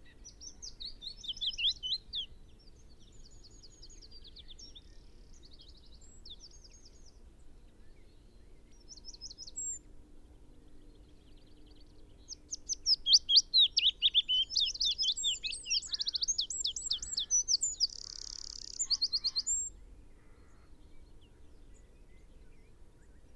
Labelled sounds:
Willow Warbler (Phylloscopus trochilus)
- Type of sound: song